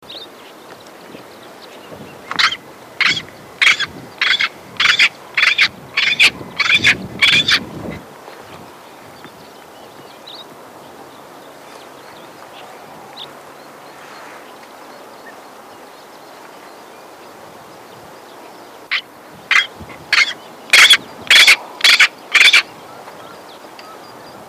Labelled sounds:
Southern Black Korhaan (Afrotis afra)
- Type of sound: song
- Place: West Coast National Park, Langebaan, South Africa
- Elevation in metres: 20
- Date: 2011-10-16